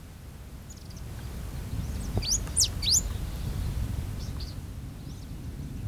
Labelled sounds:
Blue-and-yellow Tanager (Rauenia bonariensis)
- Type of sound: song
- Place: Mina Clavero, Córdoba, Argentina
- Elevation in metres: 900
- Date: 2021-10-09 08:30